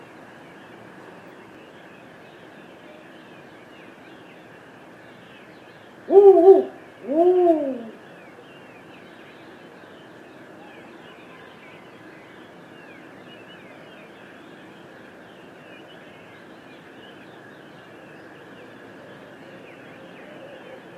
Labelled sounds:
Spotted Eagle-Owl (Bubo africanus)
- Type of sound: call
- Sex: female
- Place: Grahamstown, Western District, Eastern Cape, South Africa
- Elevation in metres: 600
- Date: 2016-10-18 04:30
- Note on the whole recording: A female Spotted Eagle-owl heard calling from the roof of a house on the edge of a suburb just before the dawn chorus